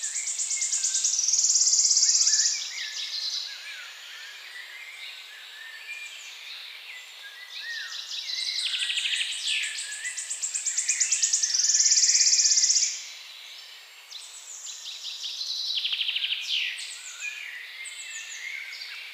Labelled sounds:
Wood Warbler (Phylloscopus sibilatrix)
- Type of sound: song